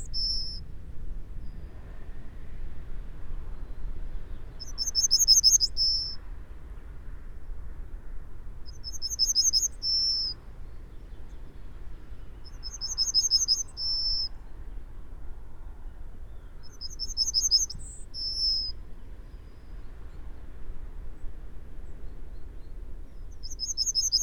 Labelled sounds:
Yellowhammer (Emberiza citrinella)
- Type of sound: song